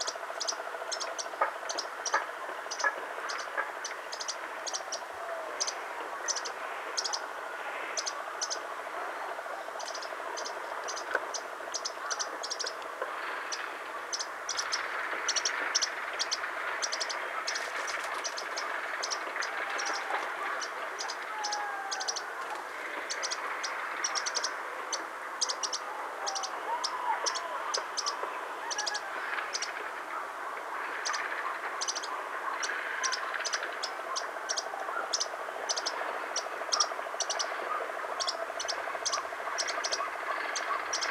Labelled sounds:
Rufous-breasted Accentor (Prunella strophiata)